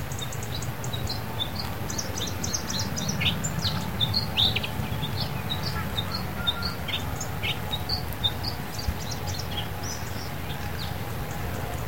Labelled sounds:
Bluethroat (Luscinia svecica)
- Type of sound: song
- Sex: male
- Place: Pommier-de-Beaurepaire, Isère, Auvergne-Rhône-Alpes, France
- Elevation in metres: 360
- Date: 2016-03-26 10:00